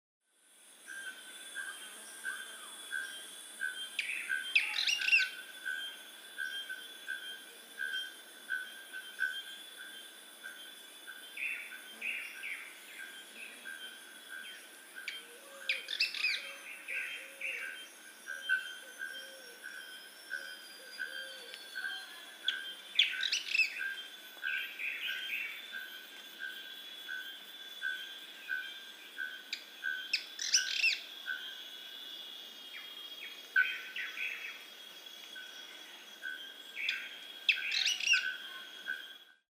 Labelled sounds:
Serra do Mar Tyrant-Manakin (Neopelma chrysolophum)
- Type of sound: song
- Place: Intervales State Park. Residential area, Brazil
- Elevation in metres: 850
- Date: 2013-12-26 17:27